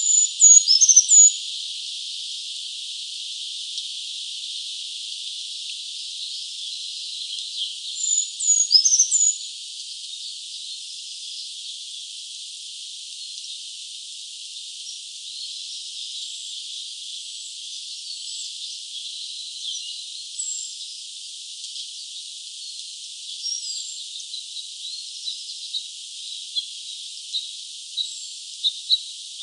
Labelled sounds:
Brown Creeper (Certhia americana)
- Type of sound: song